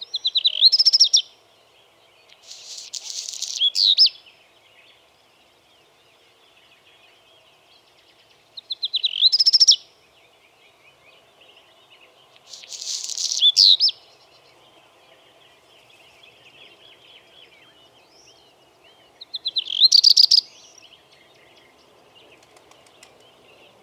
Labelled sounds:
Black Redstart (Phoenicurus ochruros)
- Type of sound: song